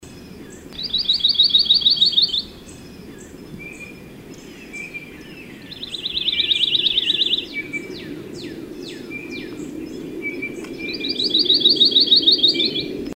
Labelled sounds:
Pine Warbler (Setophaga pinus)
- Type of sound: song
- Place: Fred Howard Park, Tarpon Springs, Pinellas, Florida, United States
- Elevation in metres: 0
- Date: 2013-04-04 07:30
- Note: From a stand of pine just before the causeway